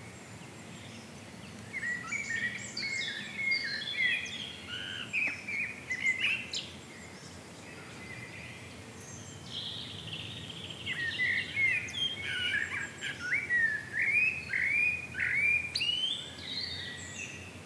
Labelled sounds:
Common Blackbird (Turdus merula)